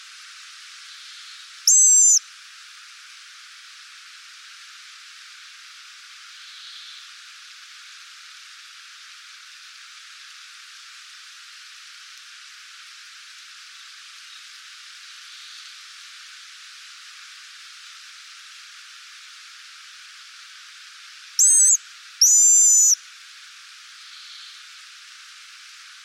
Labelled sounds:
Eurasian Pygmy Owl (Glaucidium passerinum)
- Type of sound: begging call
- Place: Målselv, Troms, Norway
- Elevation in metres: 90
- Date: 2008-06-17 06:00